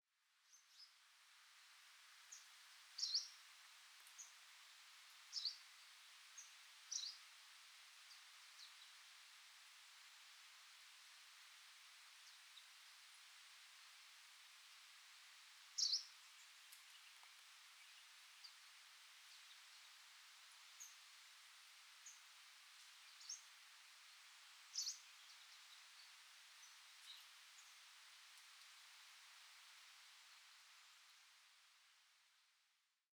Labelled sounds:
Two-barred Warbler (Phylloscopus plumbeitarsus)
- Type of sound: call
- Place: Kala Pathar, Andaman and Nicobar Islands, India
- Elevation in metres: 80
- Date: 2022-12-16 11:00